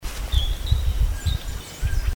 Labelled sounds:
Giant Cowbird (Molothrus oryzivorus)
- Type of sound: song
- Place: Puerto Lopez, Meta, Colombia
- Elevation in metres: 170
- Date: 2013-03-05 06:30